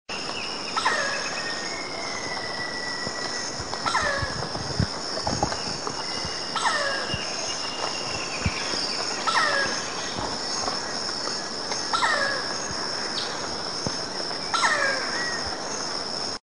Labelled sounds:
Red-necked Woodpecker (Campephilus rubricollis)
- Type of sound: somg
- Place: Tapajós National Forest, Brazil
- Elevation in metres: 70
- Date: 2001-05-23 10:00
- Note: edge of forest, on canopy